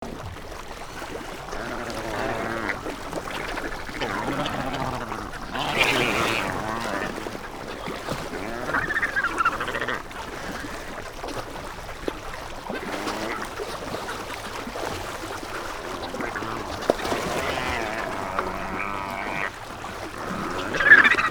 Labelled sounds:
Antipodean Albatross (Diomedea antipodensis)
- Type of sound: call
- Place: South Bay, approx 7 km S, near Kaikoura, South Island, New Zealand
- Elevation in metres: -30
- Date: 2013-10-18 09:30